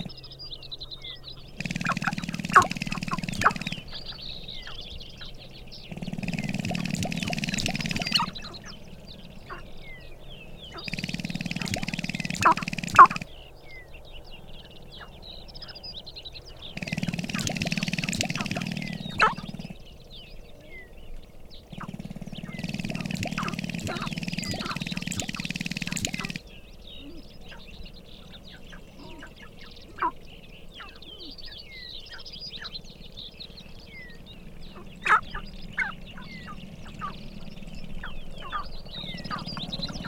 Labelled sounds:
Sharp-tailed Grouse (Tympanuchus phasianellus)